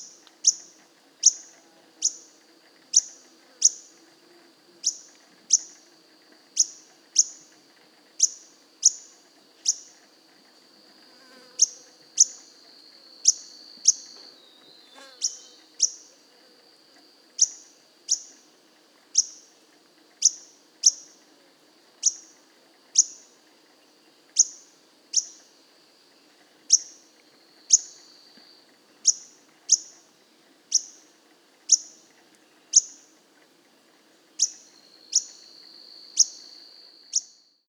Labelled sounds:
Fork-tailed Sunbird (Aethopyga christinae)
- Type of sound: song